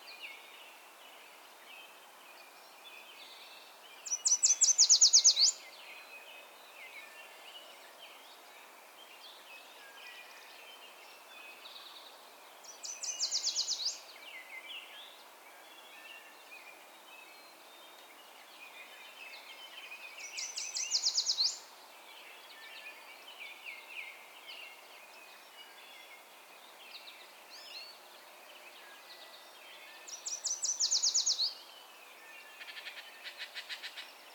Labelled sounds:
American Yellow Warbler (Setophaga aestiva)
- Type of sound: song